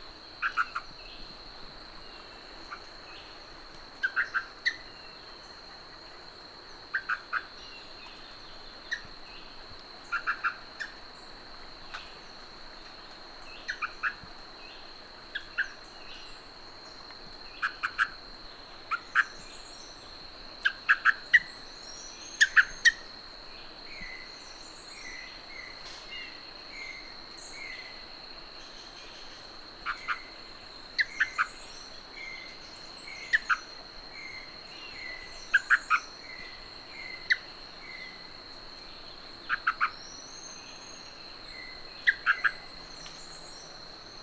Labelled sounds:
Chestnut-bellied Thrush (Turdus fulviventris)
- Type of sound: call